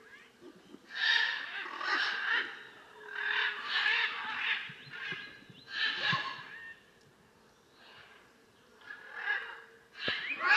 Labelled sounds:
Military Macaw (Ara militaris)
- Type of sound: call